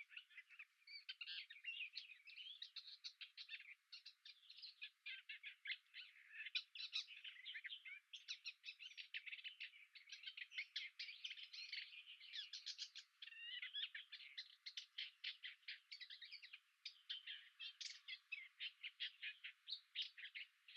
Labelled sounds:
Thick-billed Warbler (Arundinax aedon)
- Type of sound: subsong